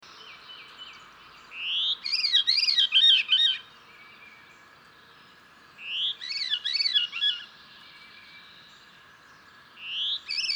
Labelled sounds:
Veery (Catharus fuscescens)
- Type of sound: song
- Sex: male
- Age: adult
- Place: Beaver Brook Great Meadow, Hollis, Hillsborough County, New Hampshire, United States
- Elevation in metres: 60
- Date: 2020-05-23 09:00